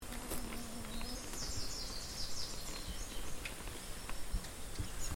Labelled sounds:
Olive-bellied Sunbird (Cinnyris chloropygius)
- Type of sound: song
- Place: Lobeke National Park, Petite savanna, Cameroon
- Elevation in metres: 420
- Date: 2019-03-13 11:30
- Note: Probably same pair (XC485365). Another cut